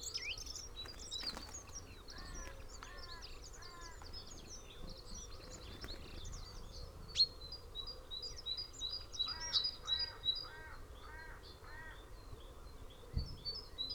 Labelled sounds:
Great Tit (Parus major)